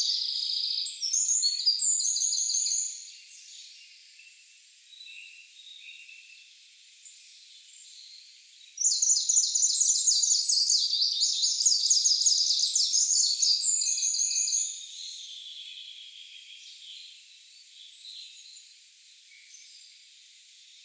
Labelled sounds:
Greenish Warbler (Phylloscopus trochiloides)
- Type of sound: song